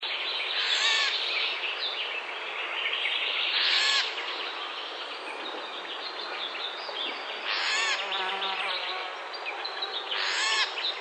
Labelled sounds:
House Wren (Troglodytes aedon)
- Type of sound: call
- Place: Parapetiguasu, Serrania Imboche, Santa Cruz, Bolivia
- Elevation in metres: 1100
- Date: 2004-07-04 7:45